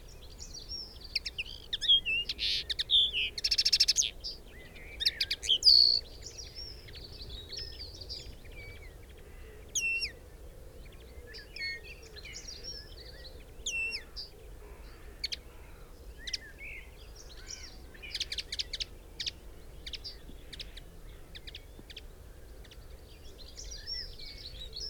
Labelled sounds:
Common Linnet (Linaria cannabina)